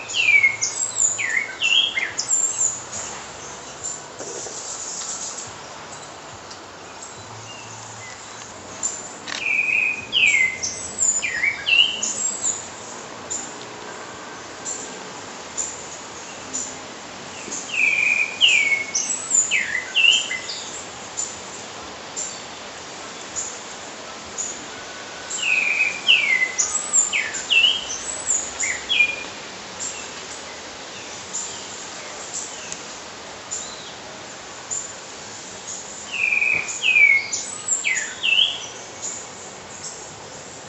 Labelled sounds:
Grey Trembler (Cinclocerthia gutturalis)
- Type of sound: song